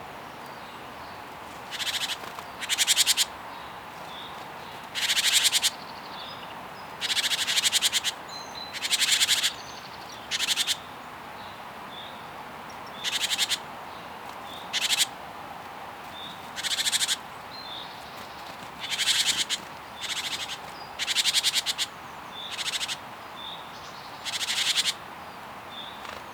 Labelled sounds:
Great Tit (Parus major)
- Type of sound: alarm call, call
- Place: Gemeinde Schlins (near Schlins), Feldkirch, Vorarlberg, Austria
- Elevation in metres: 550
- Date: 2021-02-22 17:40